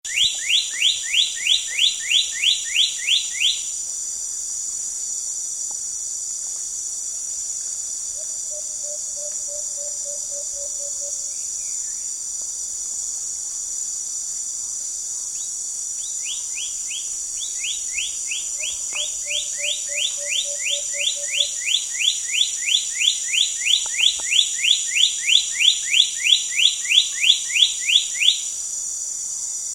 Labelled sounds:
Rufous Paradise Flycatcher (Terpsiphone cinnamomea)
- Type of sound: song
- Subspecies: cinnamomea
- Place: Mindanao: Bislig; PICOP, Philippines
- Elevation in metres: 100
- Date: 2010-04-18
- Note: Previously published on AVoCet as AV10864. Certainty: 100%. ID determined by: not specifically indicated; recordist normally sees birds recorded and indicates if any question. GPS: estimate from GPS